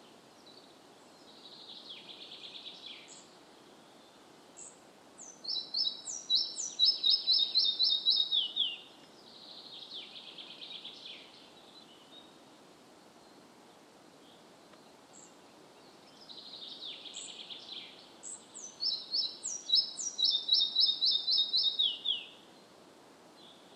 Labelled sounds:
Red-breasted Flycatcher (Ficedula parva)